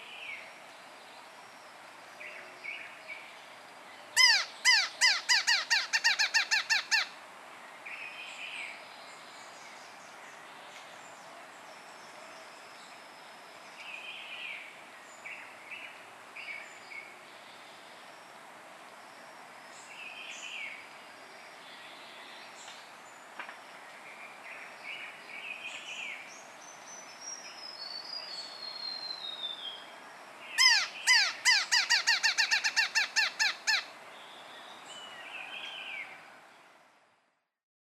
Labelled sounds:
Grey-hooded Flycatcher (Mionectes rufiventris)
- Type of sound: song